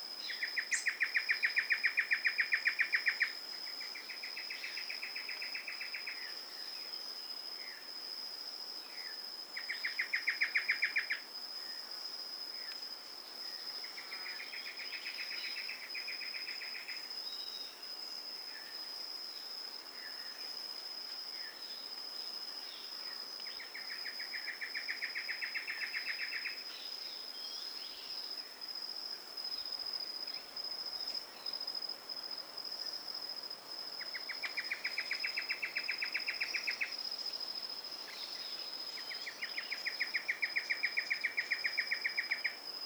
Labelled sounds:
Black-hooded Antwren (Formicivora erythronotos)
- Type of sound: song